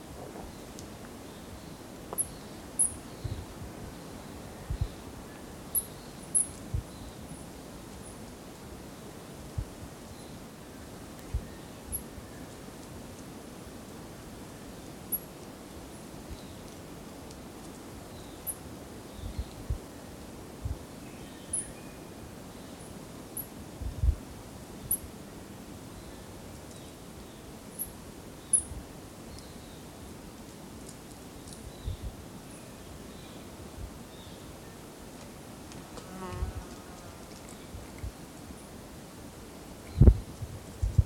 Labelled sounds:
Rifleman (Acanthisitta chloris)
- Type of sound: song
- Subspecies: chloris
- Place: Ulva I., Stewart Island, New Zealand
- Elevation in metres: 20
- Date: 2010-02-16 14:30